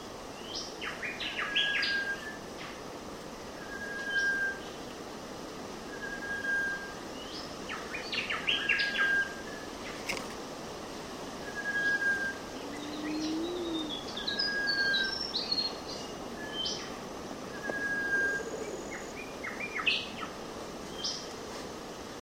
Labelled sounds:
Southern Shrikebill (Clytorhynchus pachycephaloides)
- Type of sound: call